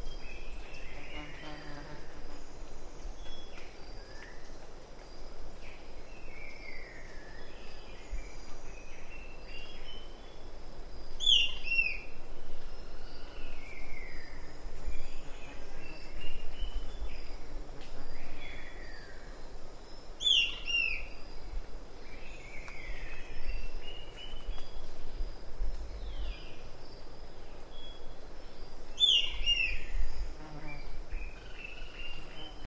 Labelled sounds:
Ringed Antpipit (Corythopis torquatus)
- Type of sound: song